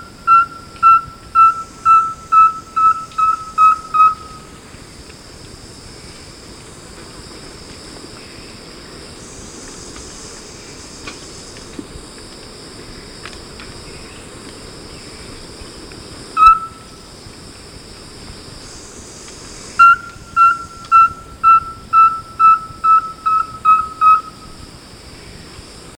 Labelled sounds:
Rusty-belted Tapaculo (Liosceles thoracicus)
- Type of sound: song